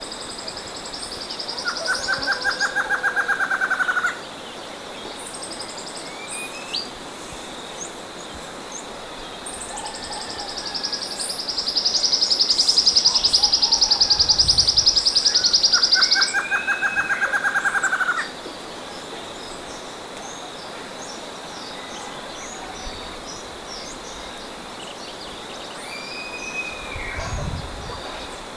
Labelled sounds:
Lined Antshrike (Thamnophilus tenuepunctatus)
- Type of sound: song
- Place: near La Morada, Peru
- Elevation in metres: 1800
- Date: 2022-07-05 08:00